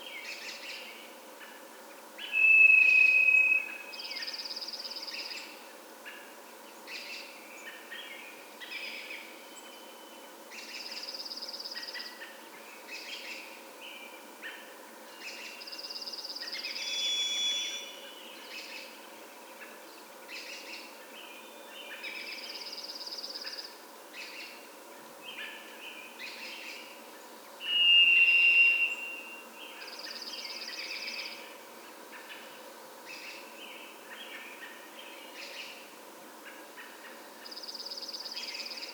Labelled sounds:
Varied Thrush (Ixoreus naevius)
- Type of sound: song